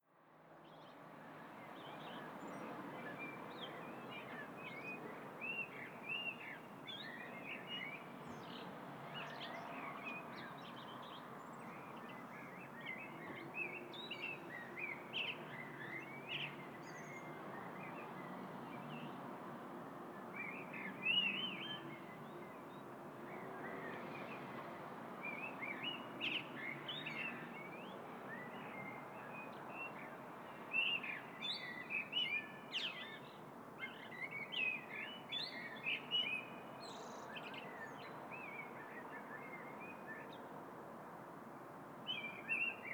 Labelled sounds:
Common Blackbird (Turdus merula)
- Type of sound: song
- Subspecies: merula
- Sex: male
- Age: adult
- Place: Hochdorf / Enz, Baden-Württemberg, Germany
- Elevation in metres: 360
- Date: 2023-02-16 06:38